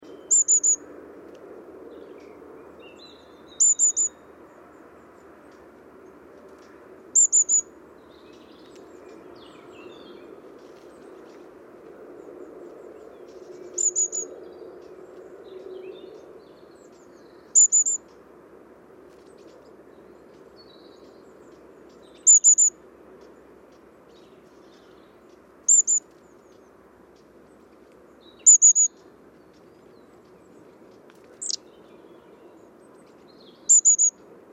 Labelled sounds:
Long-tailed Tit (Aegithalos caudatus)
- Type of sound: call
- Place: Torrent del Castell, PN.Montserrat, Spain
- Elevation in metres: 440
- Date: 2017-03-23 18:11